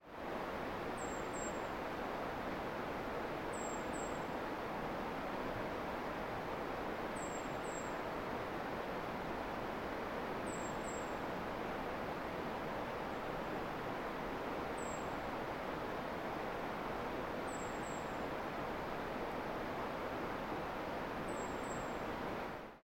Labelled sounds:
Brown Creeper (Certhia americana)
- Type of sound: call
- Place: Forks, Jefferson County, Washington, United States
- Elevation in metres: 180
- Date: 2017-10-10 08:00
- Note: Please help me identify this bird